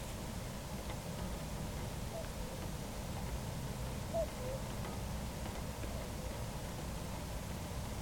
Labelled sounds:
Common Cuckoo (Cuculus canorus)
- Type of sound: nocturnal flight call
- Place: Rochefort, Namur, Wallonie, Belgium
- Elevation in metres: 240
- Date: 2021-05-11 00:48